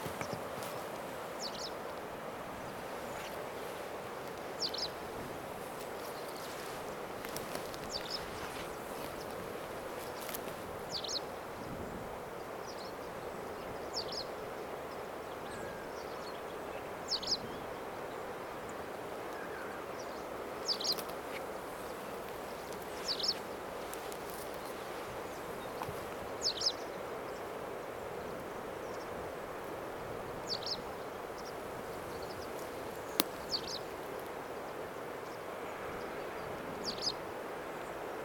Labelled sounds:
White Wagtail (Motacilla alba)
- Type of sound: call
- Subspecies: yarrellii
- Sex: male
- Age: adult
- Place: Arrondissement de Lorient (near Hoëdic), Morbihan, Brittany, France
- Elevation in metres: 10
- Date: 2021-10-23 13:30